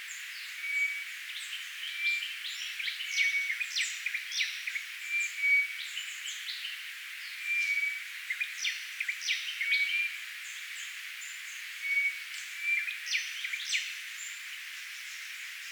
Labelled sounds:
Dark Batis (Batis crypta)
- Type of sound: call